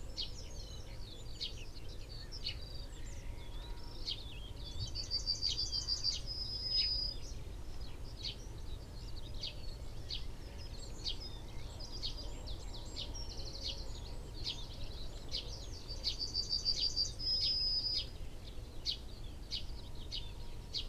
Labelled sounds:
Common Chiffchaff (Phylloscopus collybita)